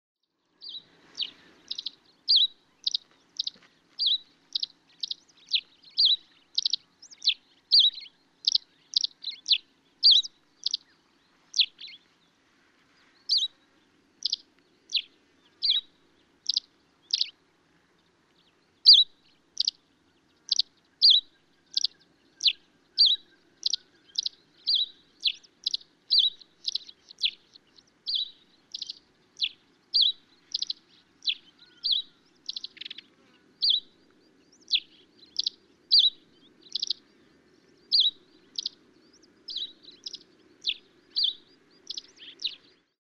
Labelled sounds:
Cape Sparrow (Passer melanurus)
- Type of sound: song
- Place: Ceres area, Western Cape, South Africa
- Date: 2017-09-17 16:00